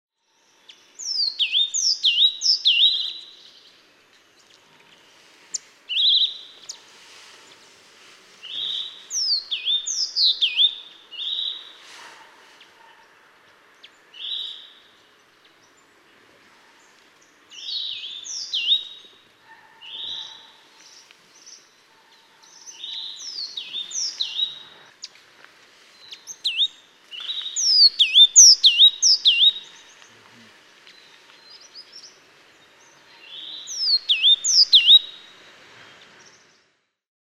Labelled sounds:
Himalayan Black-lored Tit (Machlolophus xanthogenys)
- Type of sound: song
- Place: Mohan area, Corbett NP buffer zone, Uttarakhand, India
- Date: 2019-04-09 09:30